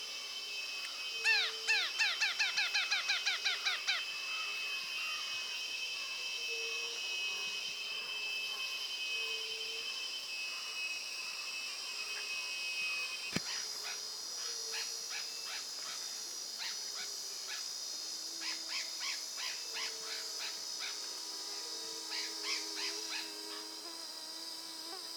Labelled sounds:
Grey-hooded Flycatcher (Mionectes rufiventris)
- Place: Cruce Caballero, San Pedro, Misiones, Argentina
- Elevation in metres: 600
- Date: 2022-12-08 06:00